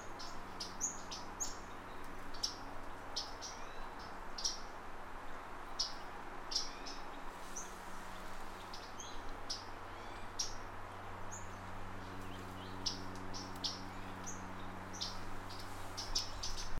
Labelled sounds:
Myrtle Warbler (Setophaga coronata)